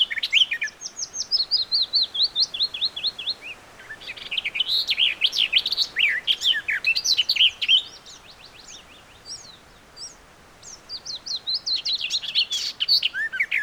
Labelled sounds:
Garden Warbler (Sylvia borin)